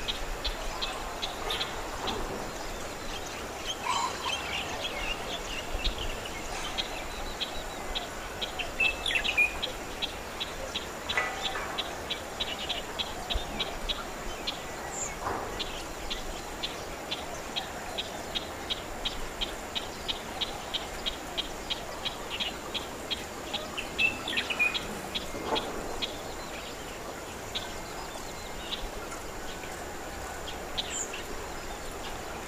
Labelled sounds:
Slaty-breasted Rail (Lewinia striata)
- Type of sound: song